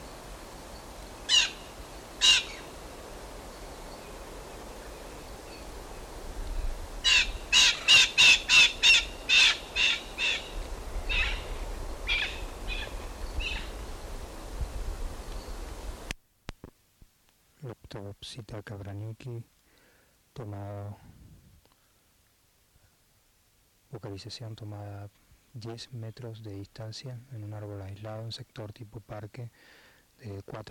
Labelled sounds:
Golden-plumed Parakeet (Leptosittaca branickii)
- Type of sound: call